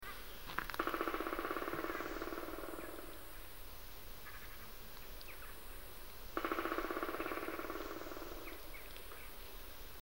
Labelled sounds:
Black Woodpecker (Dryocopus martius)
- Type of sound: drumming
- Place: Båtfors, Uppland, Sweden
- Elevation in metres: 0
- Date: 1992-03-12 07:40